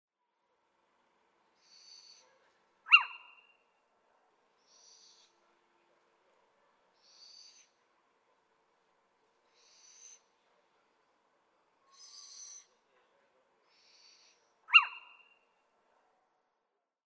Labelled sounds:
Little Owl (Athene noctua)
- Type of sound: begging call, call
- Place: Knyszyn Forest (near Załuki), Podlaskie Voivodeship, Poland
- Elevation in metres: 140
- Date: 2016-06-19 21:00
- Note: habitat: urban area behaviour: Adult calling from the entrance to the nest in a building. Juvenile birds in background